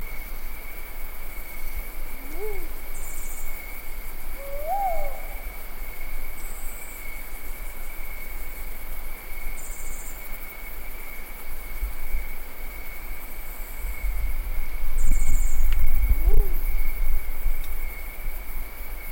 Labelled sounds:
African Wood Owl (Strix woodfordii)
- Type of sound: call
- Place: Itombwe Mountains, Kangala Forest, Congo (Democratic Republic)
- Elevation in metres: 2450
- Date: 2012-04-10
- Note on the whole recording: Male and female; they seem to be calling independantly of one another. Natural vocalization